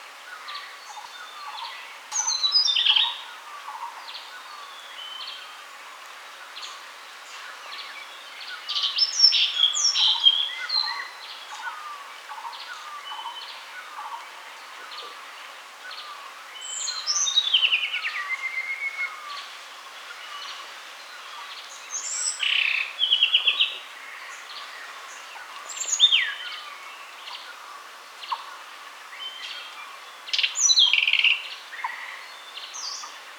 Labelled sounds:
Blue-throated Blue Flycatcher (Cyornis rubeculoides)
- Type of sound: song